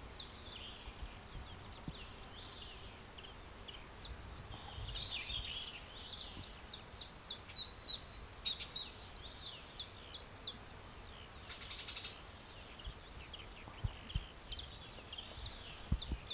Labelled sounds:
Common Chiffchaff (Phylloscopus collybita)
- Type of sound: song